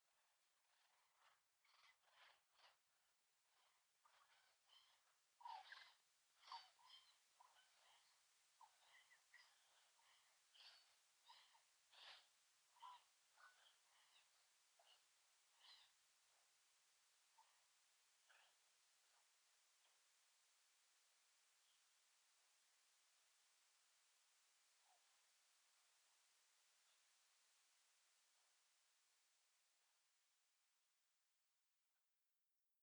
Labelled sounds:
Common Crane (Grus grus)
- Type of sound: flight call